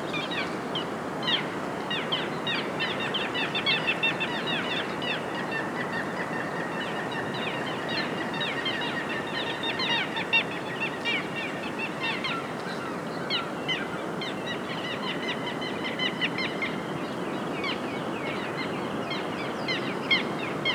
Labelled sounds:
Little Gull (Hydrocoloeus minutus)
- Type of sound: call